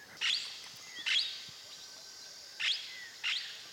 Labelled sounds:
Blue-headed Parrot (Pionus menstruus)
- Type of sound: flight call
- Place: Saul, Arrondissement of St.-Laurent-du-Maroni, French Guiana
- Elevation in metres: 140
- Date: 2022-11-19 08:00